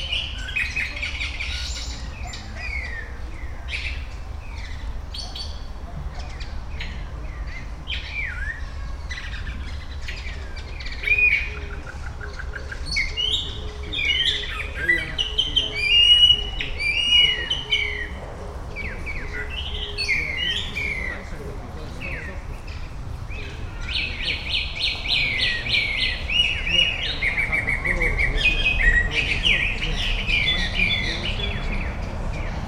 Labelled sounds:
Common Blackbird (Turdus merula)
- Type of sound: song